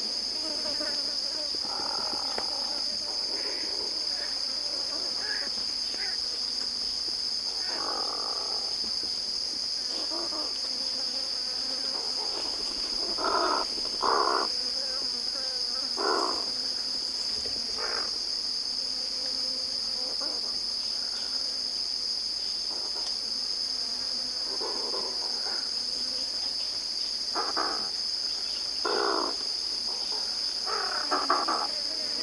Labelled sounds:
Rufous-bellied Heron (Ardeola rufiventris)
- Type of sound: call